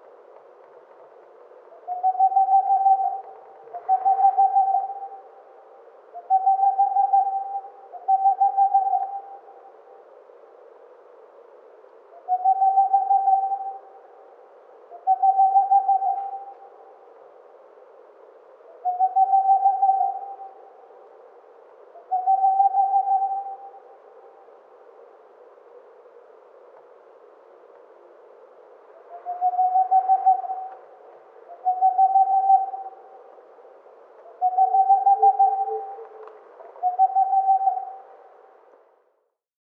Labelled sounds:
Boreal Owl (Aegolius funereus)
- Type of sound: song